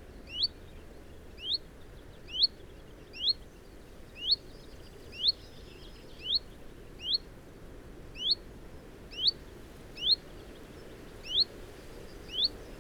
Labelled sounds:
Willow Warbler (Phylloscopus trochilus)